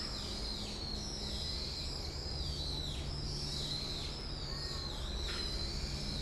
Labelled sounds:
Brown-eared Bulbul (Hypsipetes amaurotis)
- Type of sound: call
- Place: Shinjuku Gyoen National garden, Japan
- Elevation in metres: 44
- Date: 2023-11-03 11:00
- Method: in the hand